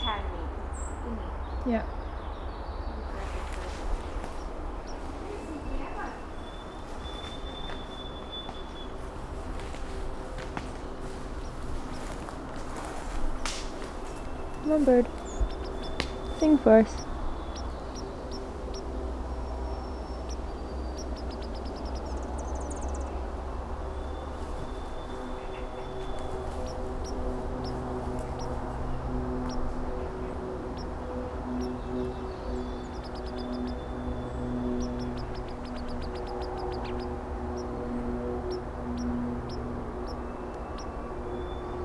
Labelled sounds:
White-throated Sparrow (Zonotrichia albicollis)
- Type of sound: song